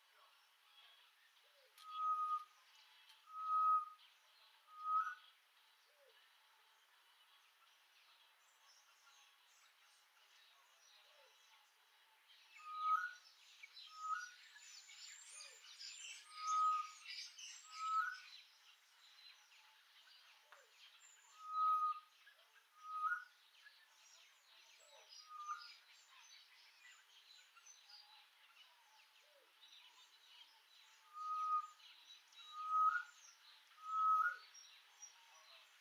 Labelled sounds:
Grey-headed Bushshrike (Malaconotus blanchoti)
- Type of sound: song